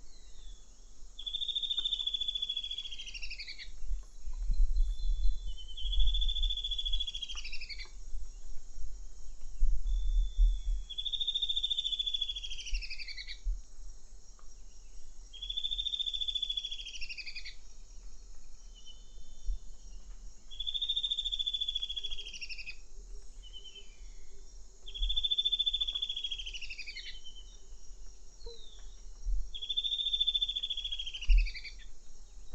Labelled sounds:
Spot-winged Antbird (Myrmelastes leucostigma)
- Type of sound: song